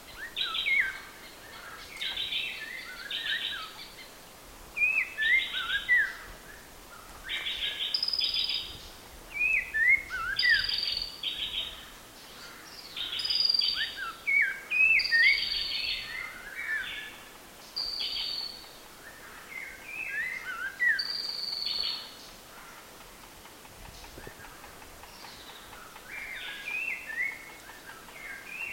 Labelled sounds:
African Hill Babbler (Sylvia abyssinica)
- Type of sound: song
- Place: Dibililo camp, Mafwemiro forest, Mpwapwa, Dodoma Region, Tanzania
- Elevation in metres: 1972
- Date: 2019-06-12 18:08